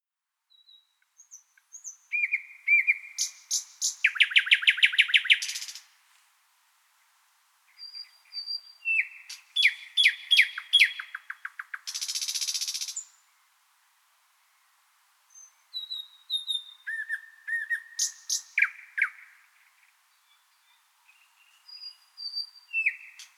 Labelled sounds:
Thrush Nightingale (Luscinia luscinia)
- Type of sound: song
- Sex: male
- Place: Suwałki (near Wigry), suwalski, podlaskie, Poland
- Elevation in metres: 130
- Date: 2017-06-05 22:00
- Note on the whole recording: High and low pass filter, noise reduction